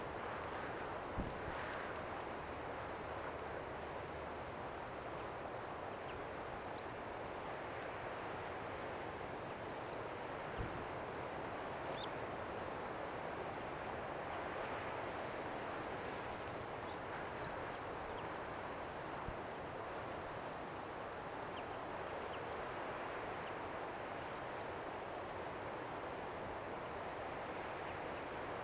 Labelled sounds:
European Rock Pipit (Anthus petrosus)
- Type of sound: flight call
- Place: Armorique Natural Regional Park (near Ouessant), Finistère, Bretagne, France
- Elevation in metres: 30
- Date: 2018-10-31 09:00